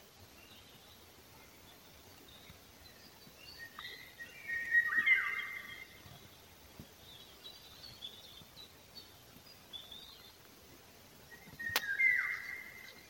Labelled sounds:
Eurasian Golden Oriole (Oriolus oriolus)
- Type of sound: song
- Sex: male
- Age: adult
- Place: Böblingen (near Leonberg), Stuttgart, Baden-Württemberg, Germany
- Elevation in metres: 480
- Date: 2021-05-13 10:30
- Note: Habitat: Wood, bird somewhere in the canopy